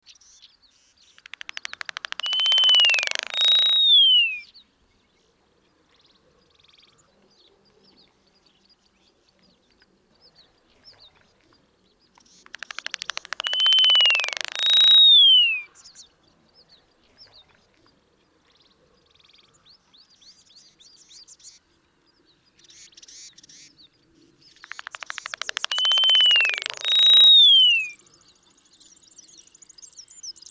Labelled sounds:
Cape Clapper Lark (Mirafra apiata)
- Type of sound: song
- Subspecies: marjoriae
- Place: Bontebok National Park, Western Cape, South Africa
- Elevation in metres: 70
- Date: 2015-09-16 07:20
- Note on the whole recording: song during flight displays in which the bird flew straight up from a small bush and then descended more slowly while clapping its wings and singing